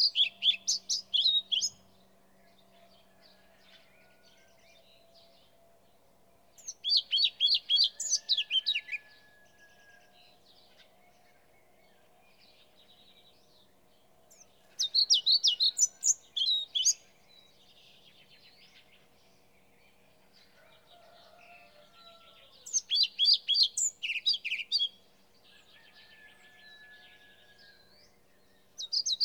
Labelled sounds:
European Pied Flycatcher (Ficedula hypoleuca)
- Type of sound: song